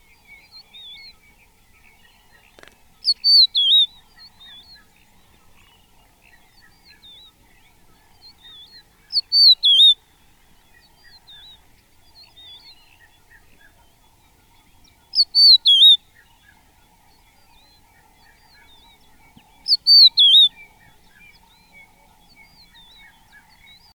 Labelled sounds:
Rufous-naped Lark (Mirafra africana)
- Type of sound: song